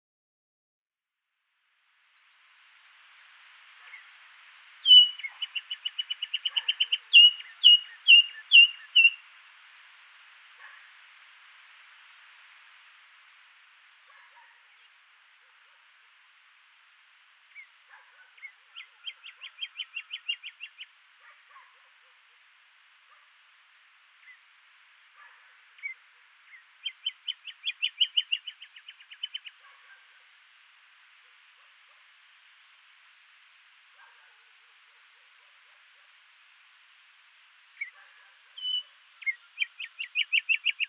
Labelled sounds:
Black-striped Sparrow (Arremonops conirostris)
- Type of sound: song
- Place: Reserva Natural Agua fría, Martinica parte baja, Ibagué, Tolima, Colombia
- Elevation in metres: 1200
- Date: 2017-07-17 07:59